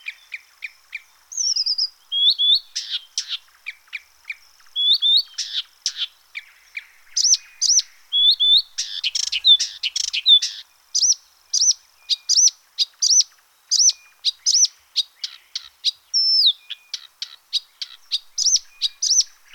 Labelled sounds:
Blyth's Reed Warbler (Acrocephalus dumetorum)